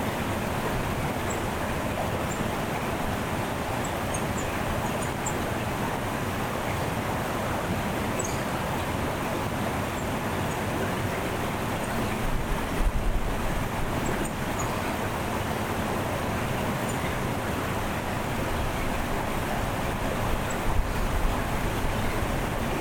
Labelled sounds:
Spangle-cheeked Tanager (Tangara dowii)
- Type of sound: call